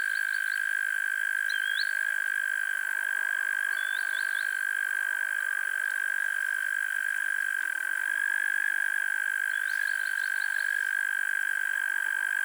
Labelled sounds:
European mole cricket (Gryllotalpa gryllotalpa)
- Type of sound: song